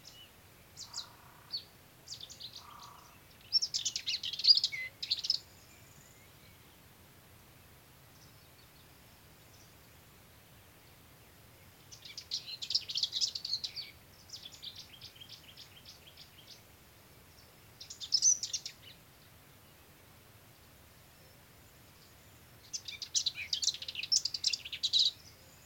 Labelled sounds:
Subalpine Warbler (Sylvia cantillans)
- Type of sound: song